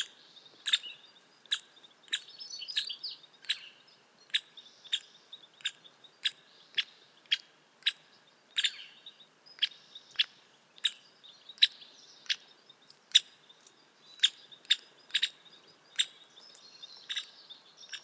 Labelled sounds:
Nuttall's Woodpecker (Dryobates nuttallii)
- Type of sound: call